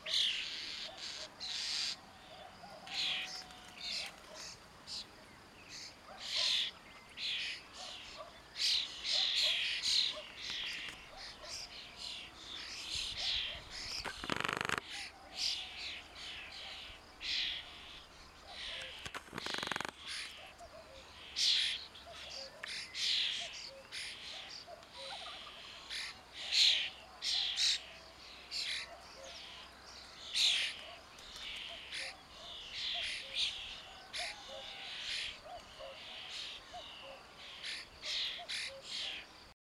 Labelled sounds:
Common Starling (Sturnus vulgaris)
- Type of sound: call